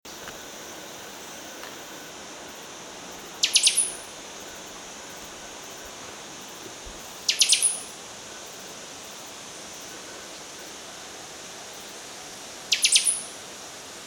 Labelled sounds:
Buffy-fronted Seedeater (Sporophila frontalis)
- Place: RPPN Estadual Malwee Jaraguá do Sul, Brazil
- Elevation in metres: 400
- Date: 2012-03-03 13:14